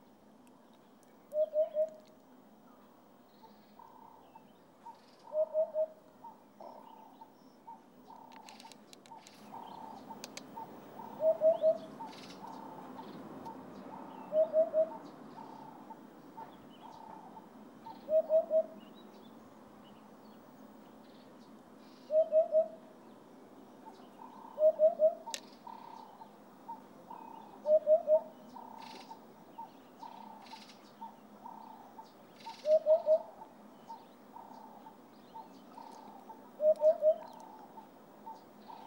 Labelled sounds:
African Hoopoe (Upupa africana)
- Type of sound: call